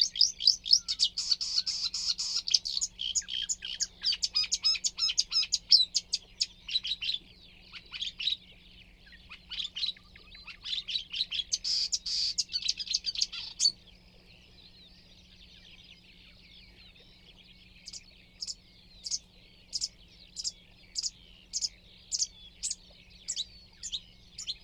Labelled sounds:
Marsh Warbler (Acrocephalus palustris)
- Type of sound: song